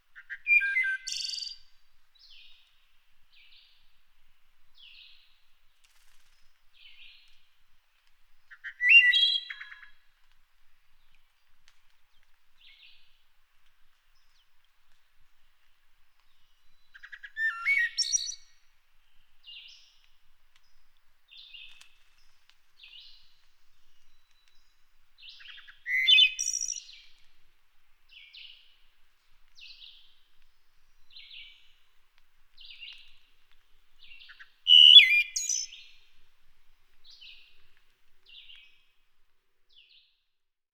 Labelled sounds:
Wood Thrush (Hylocichla mustelina)
- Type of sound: song